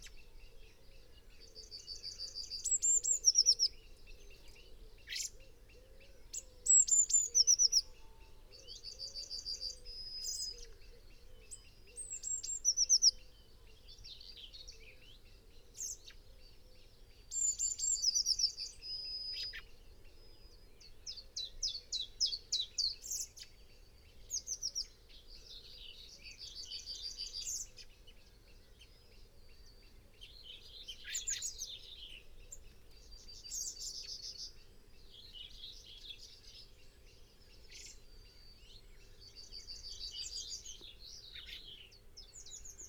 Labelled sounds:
Eurasian Blue Tit (Cyanistes caeruleus)
- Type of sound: call
- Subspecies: obscurus
- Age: adult
- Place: Ryedale District (near Helperthorpe), North Yorkshire, England, United Kingdom
- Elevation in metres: 80
- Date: 2022-05-31 06:44